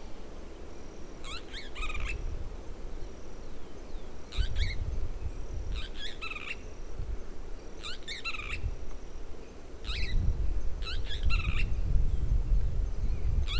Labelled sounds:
Boat-billed Flycatcher (Megarynchus pitangua)
- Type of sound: song